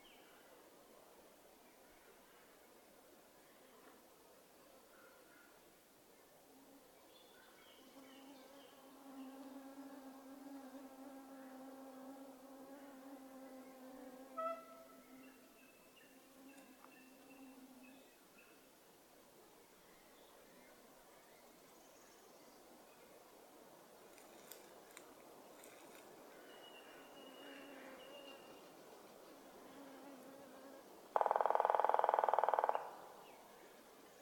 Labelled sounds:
Grey-headed Woodpecker (Picus canus)
- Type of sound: drumming